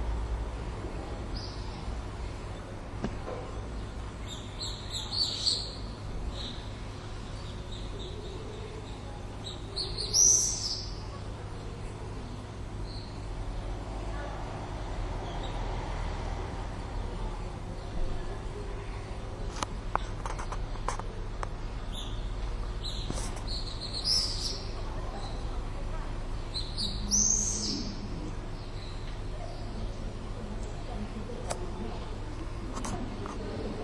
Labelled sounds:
Pallid Swift (Apus pallidus)
- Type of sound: flight call